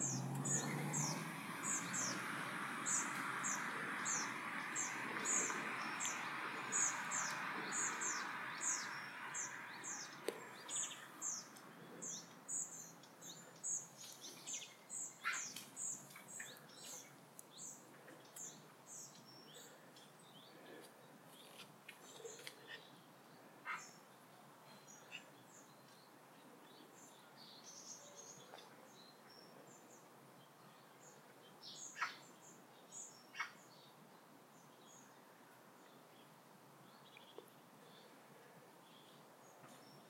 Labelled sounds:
Spotted Flycatcher (Muscicapa striata)
- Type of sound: call